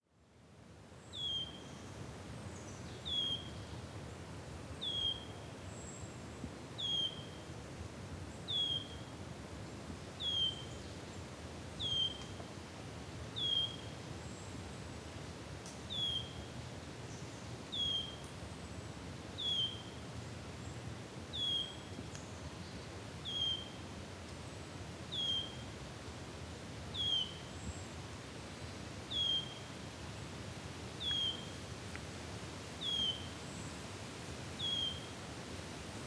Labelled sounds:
Wood Warbler (Phylloscopus sibilatrix)
- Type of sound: alarm call
- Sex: male
- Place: Naturpark Stromberg-Heuchelberg, Baden-Württemberg, Germany
- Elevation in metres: 320
- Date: 2017-07-08 13:18
- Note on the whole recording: High up in tall tree in deciduous forest without understory. Alarm probably triggered by my presence. Bergmann (2008) mentions the possibility that after the steep descent the male call is slightly descending while the female call is level. So, this one would be a male. High-pass filter 75 Hz 48 dB